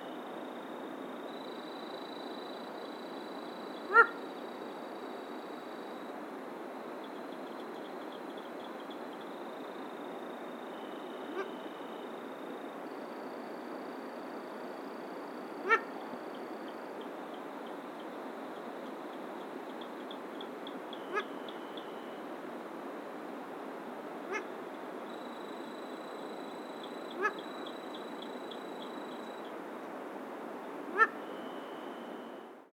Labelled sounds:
Madagascar Owl (Asio madagascariensis)
- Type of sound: call